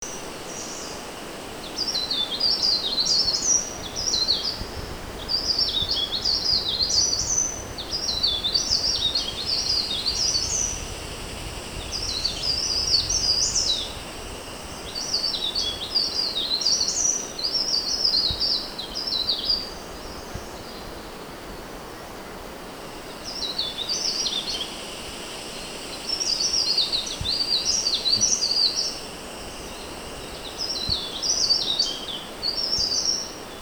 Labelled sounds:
Black-capped White-eye (Zosterops atricapilla)
- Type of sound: song
- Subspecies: atricapilla
- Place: Mount Kinabalu, Bukit Ular trail, Sabah, Borneo, Malaysia
- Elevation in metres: 1900
- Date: 2010-09-20